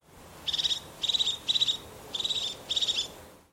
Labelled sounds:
European Crested Tit (Lophophanes cristatus)
- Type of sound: call
- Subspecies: cristatus
- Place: Elva, Nõo Parish, Tartu maakond, Estonia
- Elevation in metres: 60
- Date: 2017-02-11 10:00